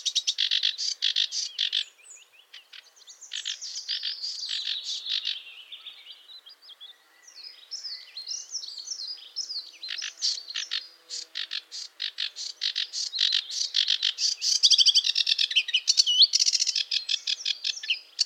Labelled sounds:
Sedge Warbler (Acrocephalus schoenobaenus)
- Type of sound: song